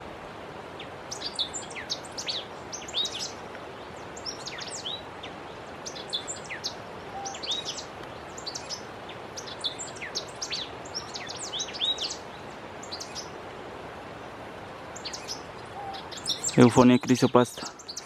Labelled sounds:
White-lored Euphonia (Euphonia chrysopasta)
- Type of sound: song
- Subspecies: chrysopasta
- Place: Vereda los andes, Mocoa, Putumayo, Colombia
- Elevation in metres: 700
- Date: 2017-02-23 13:00